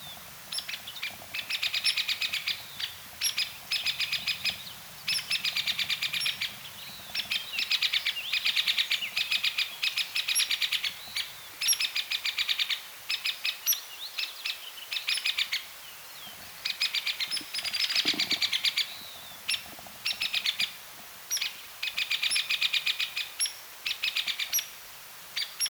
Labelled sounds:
Hairy Woodpecker (Leuconotopicus villosus)
- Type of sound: call